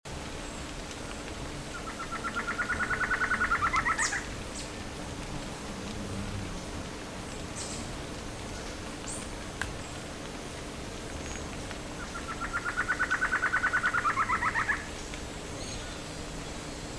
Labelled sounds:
Amazonian Antshrike (Thamnophilus amazonicus)